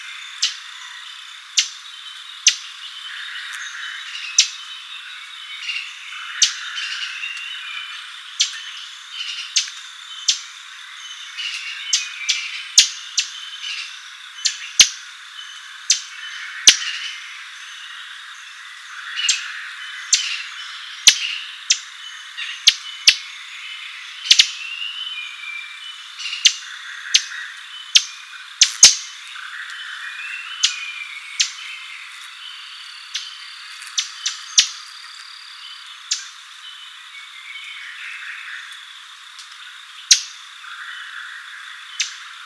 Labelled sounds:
Evergreen Forest Warbler (Bradypterus lopezi)
- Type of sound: call
- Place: Vikongwa camp and general area, Ndundulu, Udzungwa Mts, Tanzania
- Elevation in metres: 1370
- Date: 2018-11-02 07:44